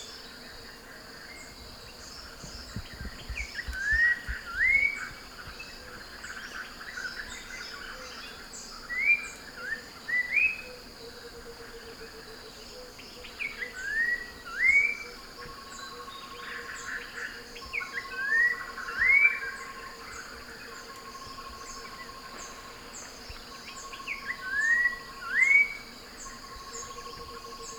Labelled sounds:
Tanzanian Illadopsis (Illadopsis distans)
- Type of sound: song